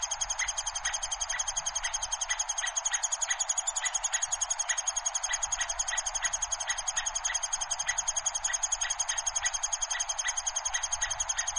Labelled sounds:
Eurasian Three-toed Woodpecker (Picoides tridactylus)
- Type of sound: begging call